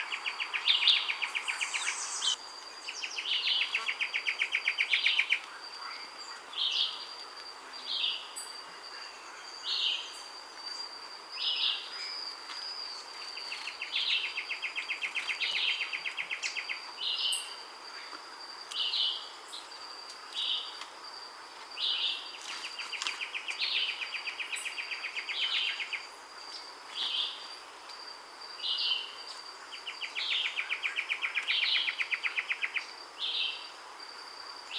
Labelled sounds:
Black-hooded Antwren (Formicivora erythronotos)